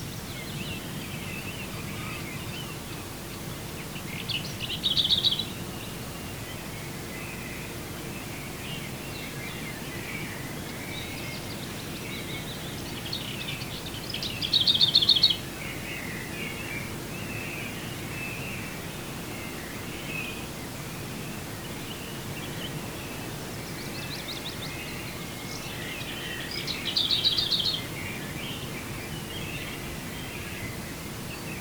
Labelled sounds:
Lesser Whitethroat (Curruca curruca)
- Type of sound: song